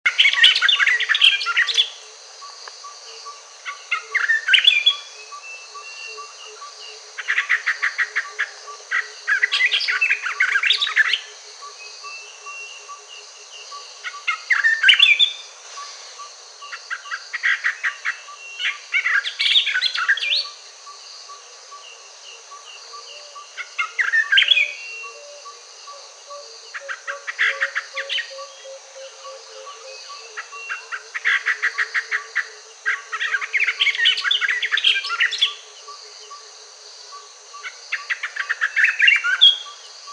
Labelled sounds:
Little Greenbul (Eurillas virens)
- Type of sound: song
- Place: Bunyaruguru (near Rubirizi), Bushenyi, Western Region, Uganda
- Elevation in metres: 1100
- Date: 2012-09-03 09:30
- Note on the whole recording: Response to playback of XC113271